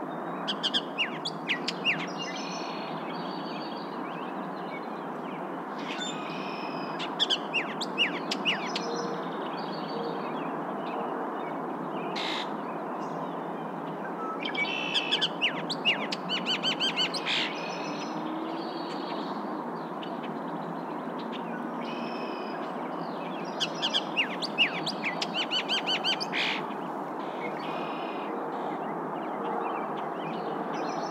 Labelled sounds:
Bullock's Oriole (Icterus bullockii)
- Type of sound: song